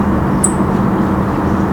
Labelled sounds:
Song Thrush (Turdus philomelos)
- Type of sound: alarm call, anthropogenic, call, flight call
- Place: Great Britain (near Shirley), West Midlands, England, United Kingdom
- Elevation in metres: 130
- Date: 2021-11-02 08:00
- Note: No modifications made to this call made by a Song Thrush which flew into a suburban garden to feed. The bird appeared startled at my presence and so what I would have put down as a flight call may have something of the alarm call about it. The bird landed in a crab apple tree settling briefly about six foot from the ground. It left quietly moments later